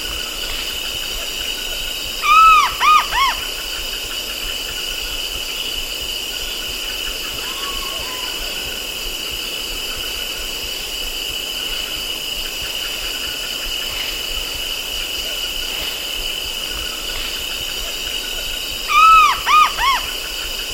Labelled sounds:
Moluccan Owlet-nightjar (Aegotheles crinifrons)
- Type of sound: song
- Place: Weda, Central Halmahera, North Maluku, Indonesia
- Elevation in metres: 80
- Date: 2015-09-27 19:00